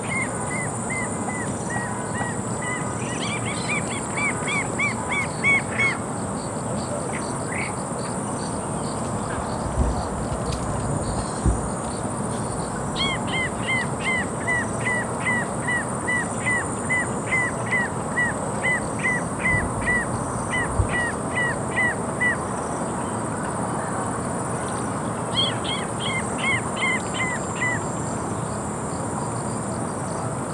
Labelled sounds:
African Jacana (Actophilornis africanus)
- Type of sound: flight call, song
- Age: adult
- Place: Jabi Lake, Abuja, Federal Capital Territory, Nigeria
- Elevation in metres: 440
- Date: 2023-12-26 18:00